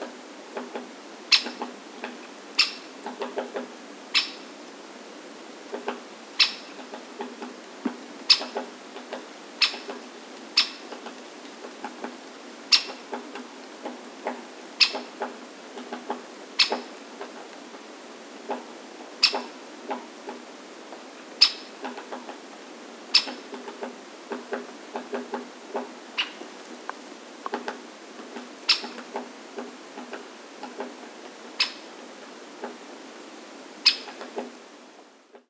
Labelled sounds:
Great Spotted Woodpecker (Dendrocopos major)
- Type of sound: call